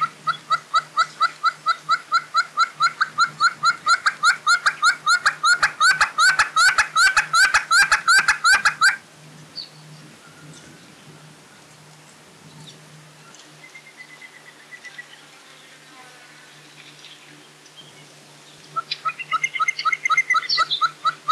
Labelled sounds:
Western Red-billed Hornbill (Tockus kempi)
- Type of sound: song